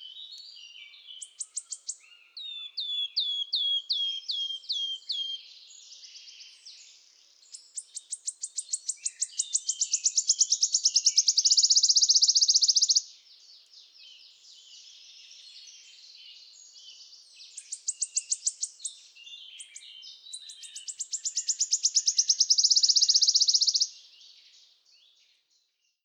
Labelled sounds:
Wood Warbler (Phylloscopus sibilatrix)
- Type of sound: song